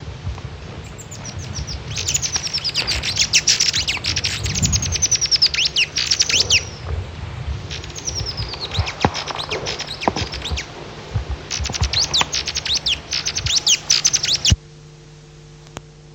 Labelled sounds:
Blue-mantled Thornbill (Chalcostigma stanleyi)
- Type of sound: call
- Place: Yanacocha, Cusco, Peru
- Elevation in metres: 4000